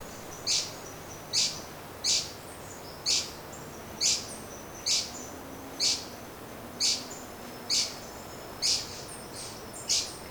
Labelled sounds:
White-whiskered Hermit (Phaethornis yaruqui)
- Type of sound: song
- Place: Reserva Natural río Ñambí, Vereda el Barro, Altaquer, Barbacoas, Nariño., Colombia
- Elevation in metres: 1300
- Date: 2014-01-28 08:41
- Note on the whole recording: Another bird in lek, perched near to the ground and Heliconia patches Distance: 20 m to mic. ID accurancy: 100%. Habitat: Low montane rain forest. Code: NAMBI _1521. TASCAM DR 100 MKII with Sennheiser ME 66